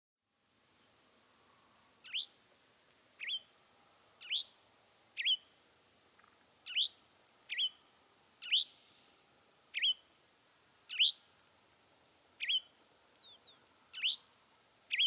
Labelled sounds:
Grey Vireo (Vireo vicinior)
- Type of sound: call, song
- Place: Sheephead Mt Rd by I-8 rest area, N of Buckman Springs Rd, Cleveland National Forest, San Diego Co, California, United States
- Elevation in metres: 1400
- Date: 2015-04-10 08:10
- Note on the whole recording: moved position several times during recording second bird in background called once at 3:58.7